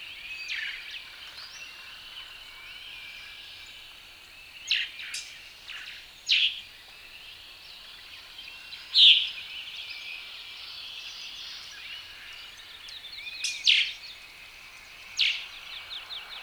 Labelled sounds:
Sinaloa Martin (Progne sinaloae)
- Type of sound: call